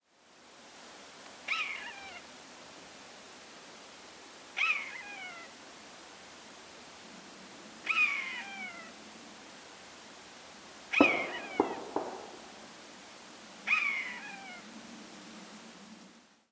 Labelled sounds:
Common Buzzard (Buteo buteo)
- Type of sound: call, flight call
- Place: Genova, Città Metropolitana di Genova, Liguria, Italy
- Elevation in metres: 440
- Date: 2020-12-07 11:30